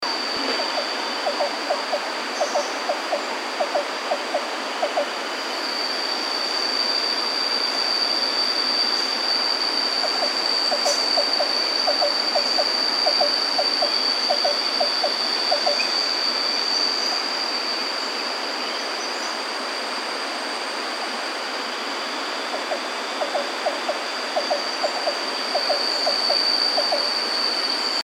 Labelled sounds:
Black-banded Barbet (Psilopogon javensis)
- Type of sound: song
- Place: Carita, West Java, Indonesia
- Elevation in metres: 240
- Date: 2013-10-31 06:00